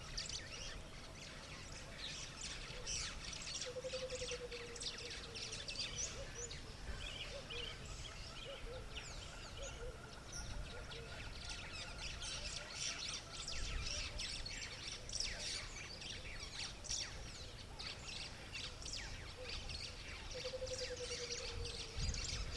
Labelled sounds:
White-browed Coucal (Centropus superciliosus)
- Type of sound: call